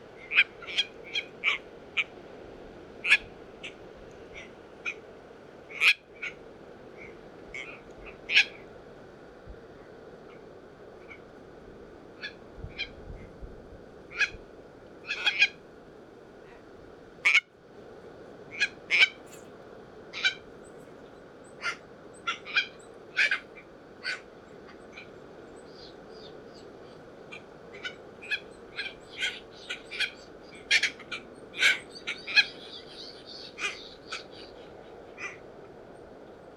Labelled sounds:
Red-tailed Tropicbird (Phaethon rubricauda)
- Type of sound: flight call